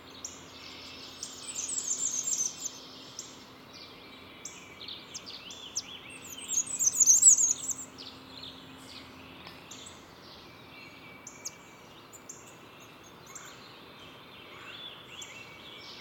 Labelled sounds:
Bay-breasted Warbler (Setophaga castanea)
- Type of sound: song